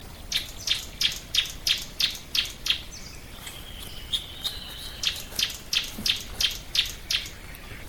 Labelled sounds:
Grey-backed Camaroptera (Camaroptera brevicaudata)
- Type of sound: song
- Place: Kakamega Forest, Kenya
- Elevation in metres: 1600
- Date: 2010-09-07 07:34